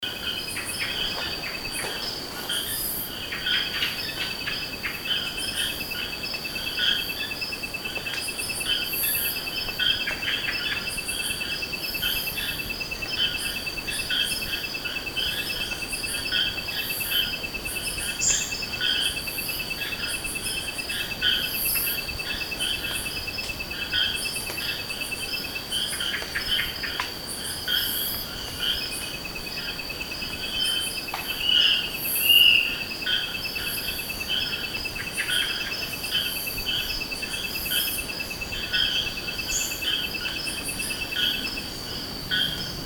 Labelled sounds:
Island Thrush (Turdus poliocephalus)
- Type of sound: call
- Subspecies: sladeni
- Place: Chupukama Ridge Guadalcanal 1470m, Solomon Islands
- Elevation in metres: 1460
- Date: 2015-09-13 06:10